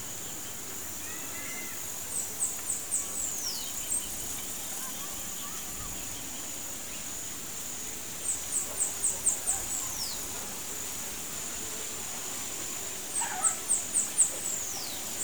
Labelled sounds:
Bananaquit (Coereba flaveola)
- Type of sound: song